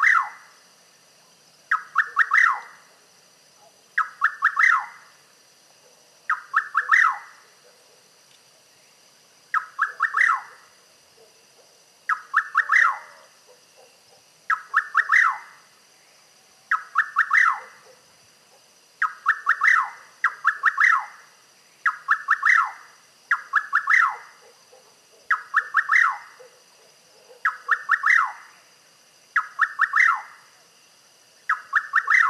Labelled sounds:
Rufous Nightjar (Antrostomus rufus)
- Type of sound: song